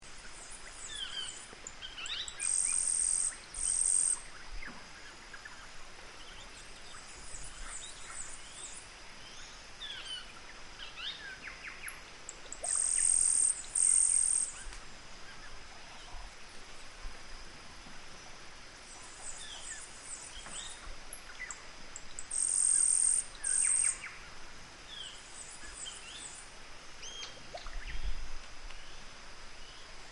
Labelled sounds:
Yellow-browed Sparrow (Ammodramus aurifrons)
- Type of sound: song
- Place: Manu Learning Center, Madre de Dios, Peru
- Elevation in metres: 500
- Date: 2011-05-29 06:51
- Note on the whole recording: same recording session as XC122291. typical natural song with introductory ticking notes, recorded from lodge grounds